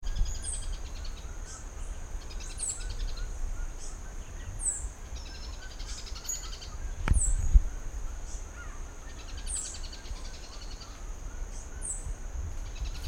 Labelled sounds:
Blue Dacnis (Dacnis cayana)
- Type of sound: alarm call
- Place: Diorama, Goiás, Brazil
- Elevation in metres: 500
- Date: 2014-01-09 07:47
- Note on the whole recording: The specimen was recorded in the edge of gallery forest next to a Vereda at the AGROTEC environmental protection area. I thank the fellowship of Dhego Ramon dos Santos and Alex Sousa Santos during fieldwork